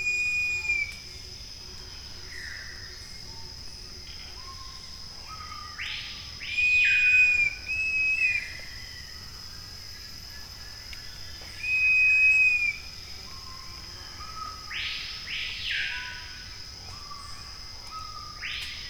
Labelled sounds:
Cinereous Mourner (Laniocera hypopyrra)
- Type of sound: song